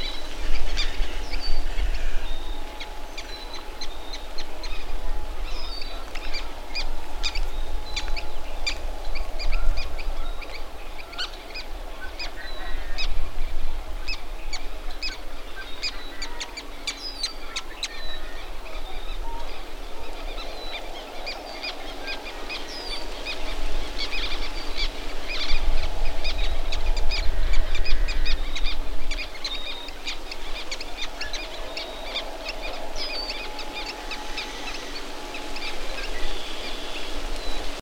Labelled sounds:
Black Tern (Chlidonias niger)
- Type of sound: call